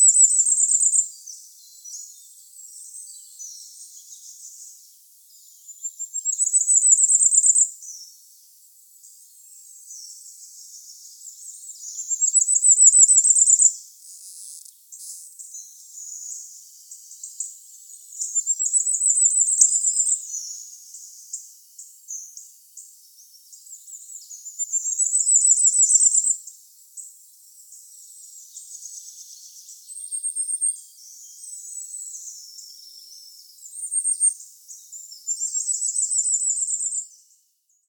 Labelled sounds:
Common Firecrest (Regulus ignicapilla)
- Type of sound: song